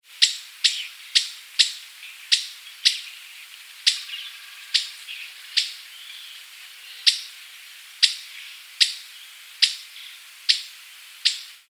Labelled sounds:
Streaked Flycatcher (Myiodynastes maculatus)
- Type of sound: call
- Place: Refugio Biologico Pykyry, Alto Parana, Paraguay
- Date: 2001-10-05